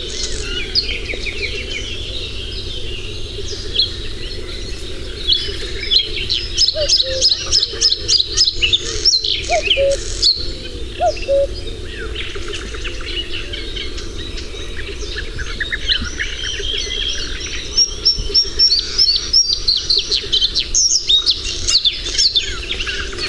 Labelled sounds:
Bluethroat (Luscinia svecica)
- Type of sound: song